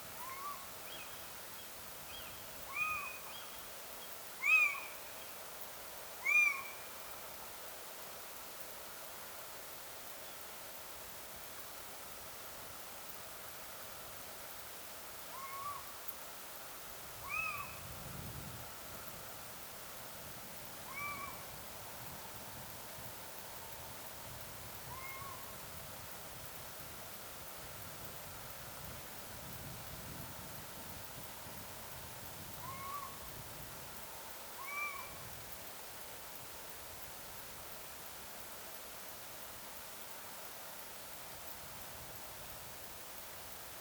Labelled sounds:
Little Owl (Athene noctua)